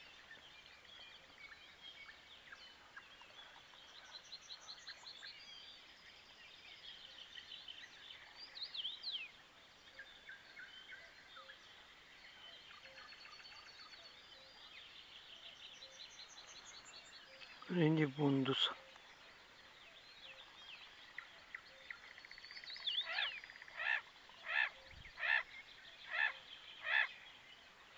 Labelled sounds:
Black-headed Gull (Chroicocephalus ridibundus)
- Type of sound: call